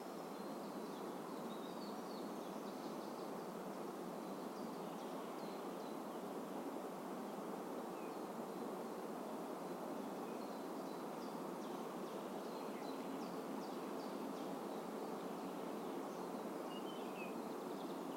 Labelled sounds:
Eurasian Blackcap (Sylvia atricapilla)
- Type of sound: song